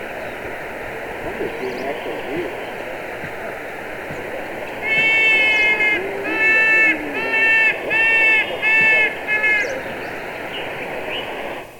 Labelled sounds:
Trumpeter Hornbill (Bycanistes bucinator)
- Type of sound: call
- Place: Thika, Chania Falls, Kenya
- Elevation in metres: 1475
- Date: 2000-07-09